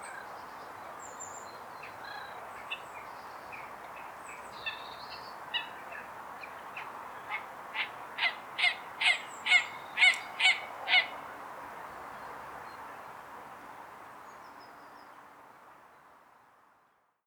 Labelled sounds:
Great Crested Grebe (Podiceps cristatus)
- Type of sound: call